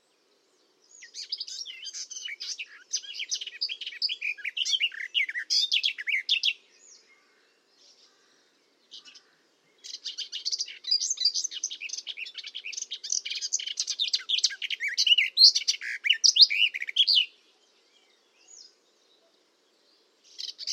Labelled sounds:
Garden Warbler (Sylvia borin)
- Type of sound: song